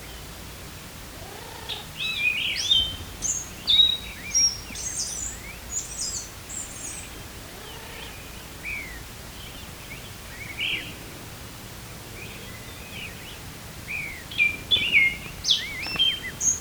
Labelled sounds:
Andean Slaty Thrush (Turdus nigriceps)
- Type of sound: song